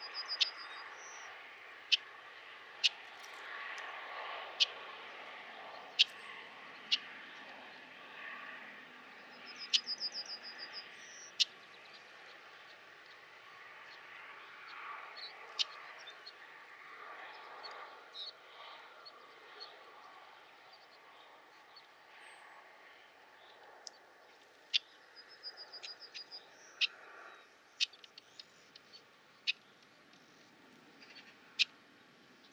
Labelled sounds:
Booted Warbler (Iduna caligata)
- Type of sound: call